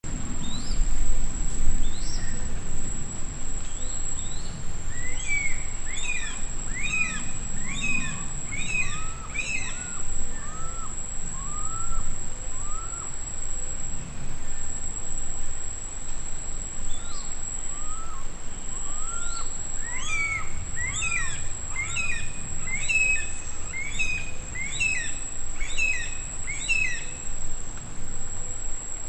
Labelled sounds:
Grey-lined Hawk (Buteo nitidus)
- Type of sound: song
- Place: Rio Palenque, Patricia Pilar, Pichincha, Ecuador
- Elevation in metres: 250
- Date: 2008-04-06 10:45